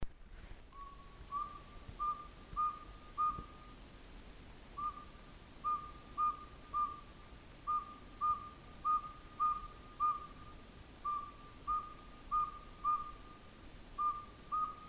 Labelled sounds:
Northern Saw-whet Owl (Aegolius acadicus)
- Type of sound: song
- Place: Blacktail Hills, Judith Basin County, Montana, United States
- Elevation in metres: 1600
- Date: 2016-03-17 21:53